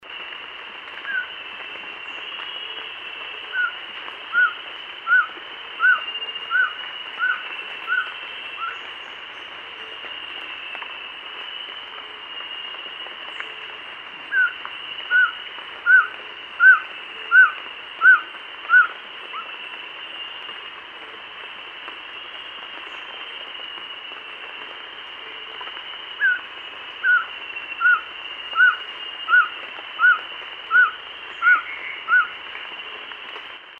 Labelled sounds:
Masked Trogon (Trogon personatus)
- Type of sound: song
- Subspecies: sanctaemartae
- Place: RNA El Dorado, Sierra de Santa Marta, Magdalena, Colombia
- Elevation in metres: 1960
- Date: 2012-04-14 16:45
- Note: Montane forest. Male